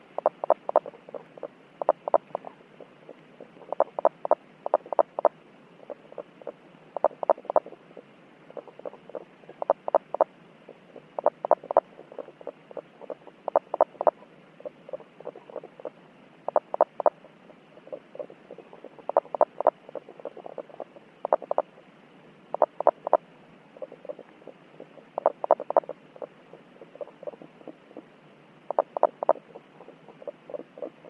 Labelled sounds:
Common Spadefoot (Pelobates fuscus)
- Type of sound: advertisement call
- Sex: male
- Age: adult
- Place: Gmina Rajgród (near Woźnawieś), Powiat grajewski, Województwo podlaskie, Poland
- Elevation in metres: 120
- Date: 2009-04-09 02:00
- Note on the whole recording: several males calling